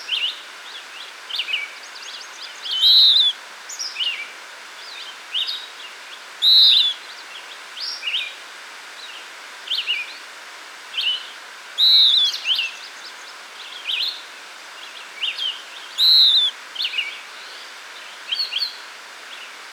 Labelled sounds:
Western Wood Pewee (Contopus sordidulus)
- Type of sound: song